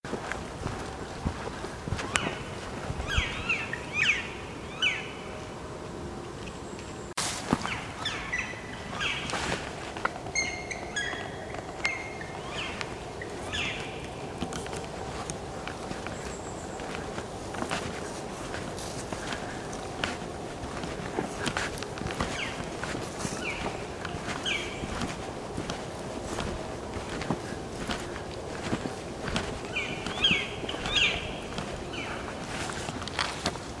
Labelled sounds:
Black Woodpecker (Dryocopus martius)
- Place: Garlstedt, Osterholz, Germany
- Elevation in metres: 13
- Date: 2020-07-27 14:30